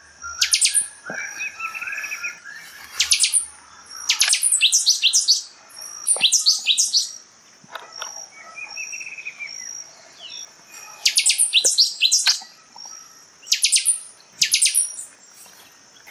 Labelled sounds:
Buffy-fronted Seedeater (Sporophila frontalis)
- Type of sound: song
- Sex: male
- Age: adult
- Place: Itapoá, Santa Catarina, Brazil
- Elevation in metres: 20
- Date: 2020-02-14 7:55